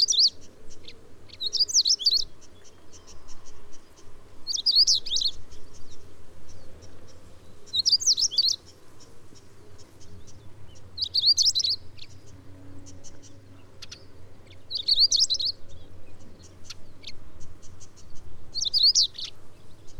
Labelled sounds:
Long-tailed Rosefinch (Carpodacus sibiricus)
- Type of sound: song